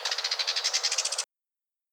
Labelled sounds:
House Wren (Troglodytes aedon)
- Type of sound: song
- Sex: female
- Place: Prairieville (near Delton), Barry County, Michigan, United States
- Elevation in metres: 300
- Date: 2014-06-20 8:00
- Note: Clipped and cleaned example of female house wren song. Background noise filtered out. Female was clearly visible and identified using unique leg band colors by recordist standing 5m away. Song given after 4min of female house wren playback. Female visibly agitated. Male also vocalized to playback throughout. Recorded on the day of the female's 4th egg. Female was at least 1 year old. Weather was in the 60's with occasional light rain. Song type: "chatter song"